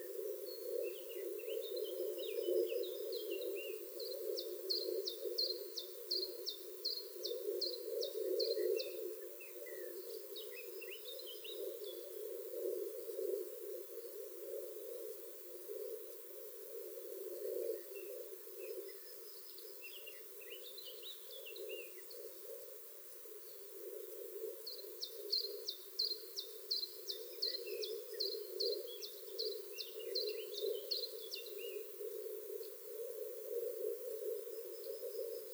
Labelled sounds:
Common Chiffchaff (Phylloscopus collybita)